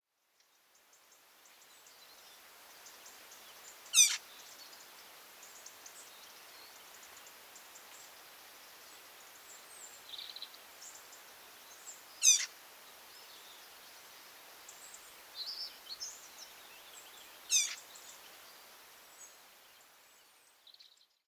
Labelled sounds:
Eurasian Blackcap (Sylvia atricapilla)
- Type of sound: call
- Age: adult
- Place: Valle del Guadiato (near Villaviciosa de Córdoba), Córdoba, Andalucía, Spain
- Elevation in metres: 320
- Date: 2023-11-18
- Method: in the hand
- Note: Grabado en un antiguo huerto abandonado con una alberca en desuso y ruinas de muros y de alguna construcción